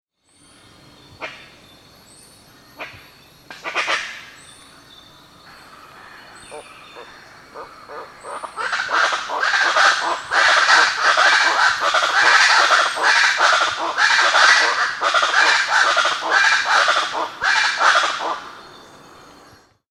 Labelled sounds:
Speckled Chachalaca (Ortalis guttata)
- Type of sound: call, song
- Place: Allpahuayo - Mishana Reserve, Loreto, Peru
- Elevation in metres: 120
- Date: 2010-07-19 06:00